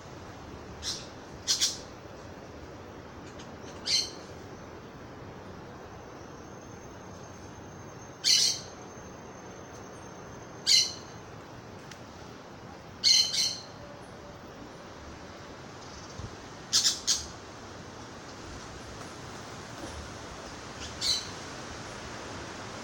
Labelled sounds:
Orange-chinned Parakeet (Brotogeris jugularis)